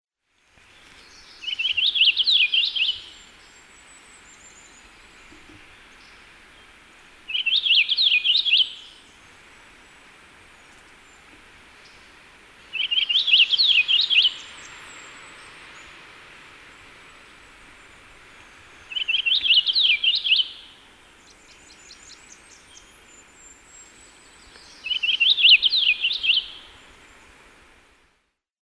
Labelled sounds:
Purple Finch (Haemorhous purpureus)
- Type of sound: song
- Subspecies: purpureus
- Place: Red Spruce Knob, Pocahontas Co., West Virginia, United States
- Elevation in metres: 1423
- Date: 2010-05-04 9:00